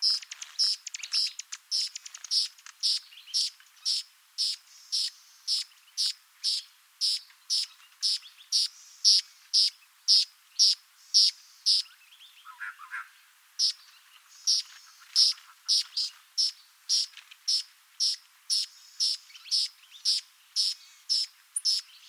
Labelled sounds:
Tumbes Hummingbird (Thaumasius baeri)
- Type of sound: call